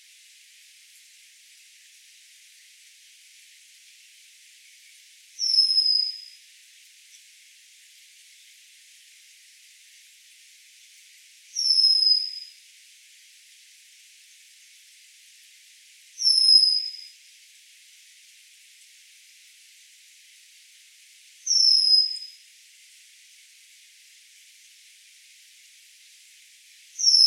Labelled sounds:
Malayan Whistling Thrush (Myophonus robinsoni)
- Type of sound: call